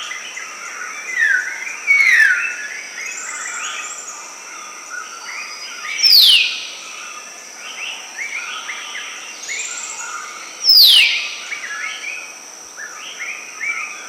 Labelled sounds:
Southern Hill Myna (Gracula indica)